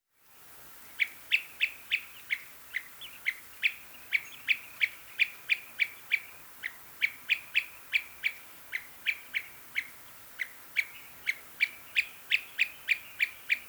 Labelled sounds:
Brown-crested Flycatcher (Myiarchus tyrannulus)
- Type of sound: call
- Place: Madera Canyon area, AZ, United States
- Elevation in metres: 1500
- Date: 2022-05-04 08:11